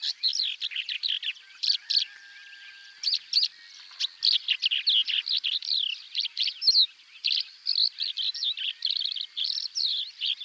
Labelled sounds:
Somali Short-toed Lark (Alaudala somalica)